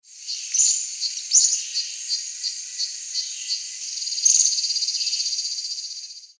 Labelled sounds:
Sao Paulo Tyrannulet (Phylloscartes paulista)
- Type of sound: song
- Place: Ocampos, San Rafael, Itapua, Paraguay
- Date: 2001-10-19